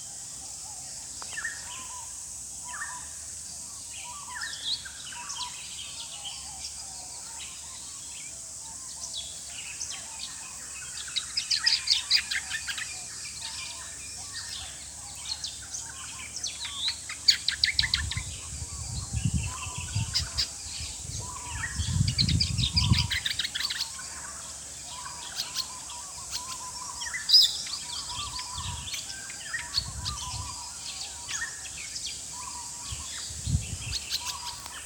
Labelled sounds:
Brown Honeyeater (Lichmera indistincta)
- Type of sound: song